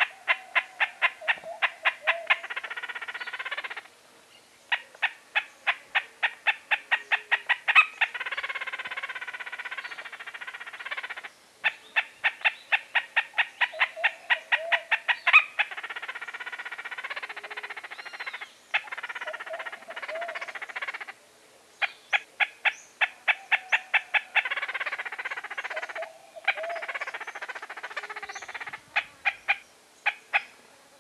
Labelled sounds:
Henna-capped Foliage-gleaner (Clibanornis rectirostris)